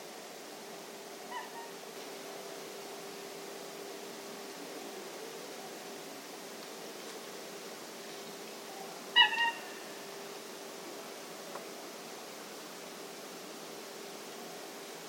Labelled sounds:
Eurasian Coot (Fulica atra)
- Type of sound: nocturnal flight call
- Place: Dosolo (near Villastrada), Provincia di Mantova, Lombardia, Italy
- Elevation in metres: 20
- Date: 2020-04-08 00:12